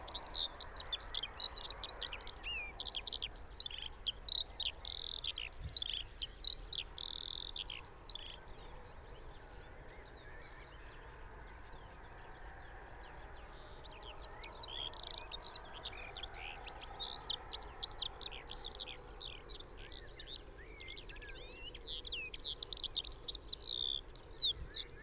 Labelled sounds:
Eurasian Skylark (Alauda arvensis)
- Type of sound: song